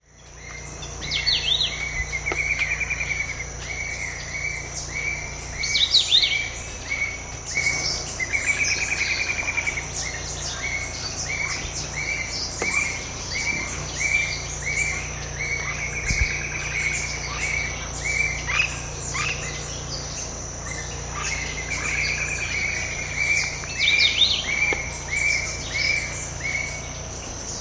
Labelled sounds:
Buff-cheeked Greenlet (Pachysylvia muscicapina)
- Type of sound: song
- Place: Rio Grande forest reserve, Bolívar, Venezuela
- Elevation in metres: 160
- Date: 2015-02-05 08:30